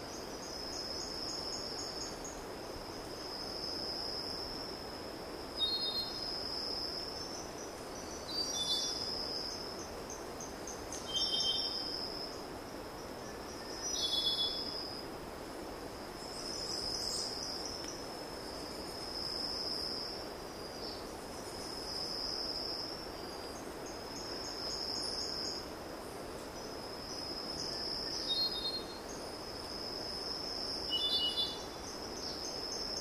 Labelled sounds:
Andean Solitaire (Myadestes ralloides)
- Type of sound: song